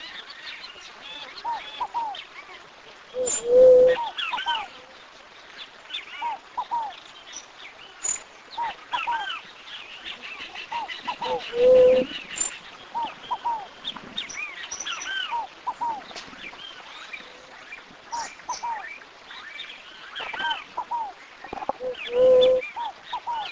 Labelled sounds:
White-tipped Dove (Leptotila verreauxi)
- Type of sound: song
- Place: Altamira Edo Barinas, Venezuela
- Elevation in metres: 900